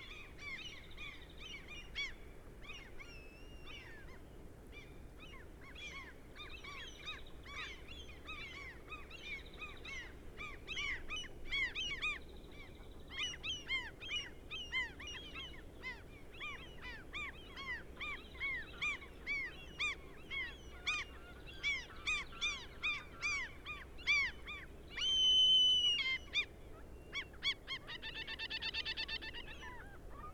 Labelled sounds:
Common Gull (Larus canus)